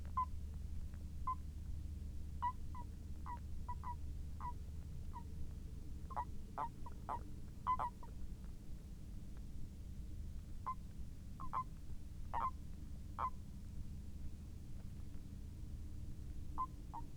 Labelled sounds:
Common Toad (Bufo bufo)
- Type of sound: advertisement call